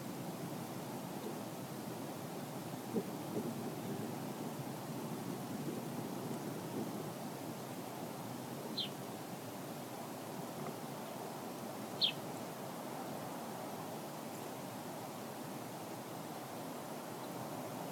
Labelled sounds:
Eurasian Tree Sparrow (Passer montanus)
- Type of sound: call